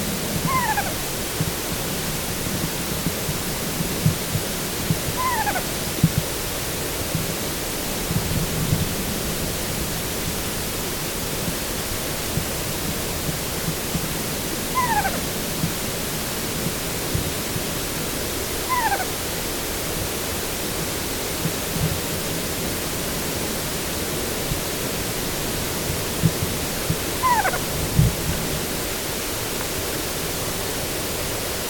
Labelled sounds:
Western Screech Owl (Megascops kennicottii)
- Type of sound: call